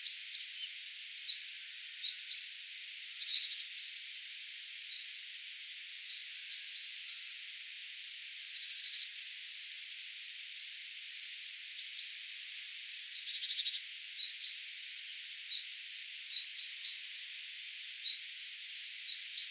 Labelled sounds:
Common Chaffinch (Fringilla coelebs)